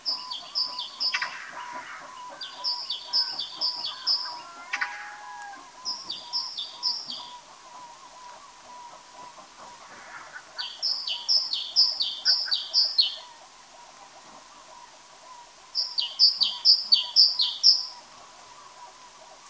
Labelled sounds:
Great Tit (Parus major)
- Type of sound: song
- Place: Straumsbukta SNI, Norway
- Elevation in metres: 10
- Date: 2013-04-13 06:00